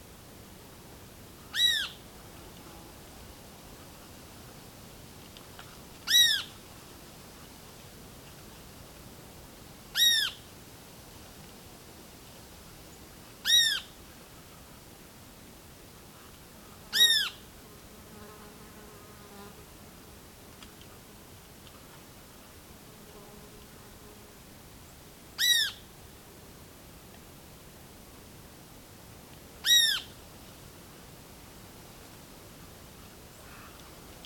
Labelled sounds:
Ocellated Tapaculo (Acropternis orthonyx)
- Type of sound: call